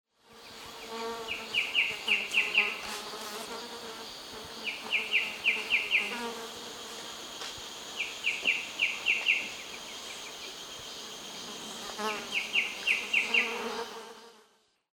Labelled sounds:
Blyth's Shrike-babbler (Pteruthius aeralatus)
- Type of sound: song
- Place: Baihualing, Gaoligong Shan, Yunnan, China
- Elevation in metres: 1910
- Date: 2008-05-24 13:25